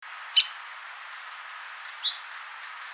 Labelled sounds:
Downy Woodpecker (Dryobates pubescens)
- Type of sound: call
- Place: Columbia Childrens Arboretum, Portland, Multnomah County, Oregon, United States
- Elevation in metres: 0
- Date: 2019-01-23 12:59